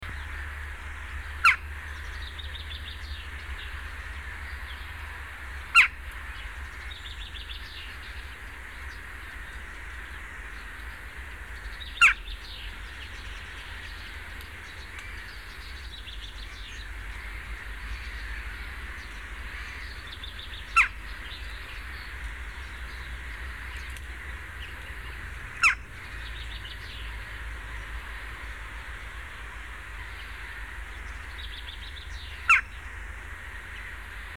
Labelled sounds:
Western Jackdaw (Coloeus monedula)
- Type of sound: Call
- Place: Hornborgarsjön, Västergötland, Sweden
- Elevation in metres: 0
- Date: 1992-04-12 11:00